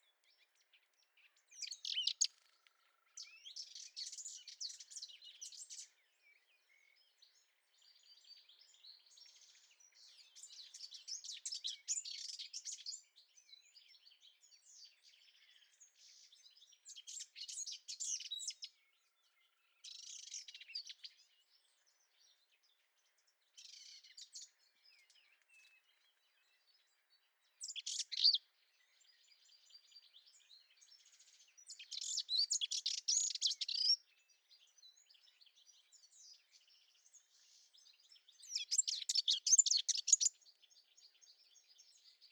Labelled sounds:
Moltoni's Warbler (Curruca subalpina)
- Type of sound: alarm call, call, song
- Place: Rogliano, Haute-Corse, Corse, France
- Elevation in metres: 0
- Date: 2019-04-13 07:00